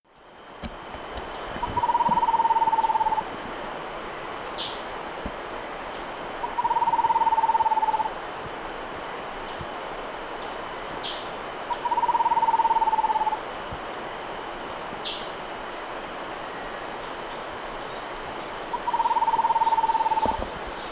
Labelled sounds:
Chestnut-winged Babbler (Cyanoderma erythropterum)
- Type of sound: fast song, song
- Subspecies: rufa
- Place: Sarawak; Sri Aman Division, Batang Ai National Park, Lubang Baya field station, Malaysia
- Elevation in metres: 150
- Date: 2017-10-04 10:00
- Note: second growth clearing with ferns at forest edge Field Number: SWK2017 JRS 127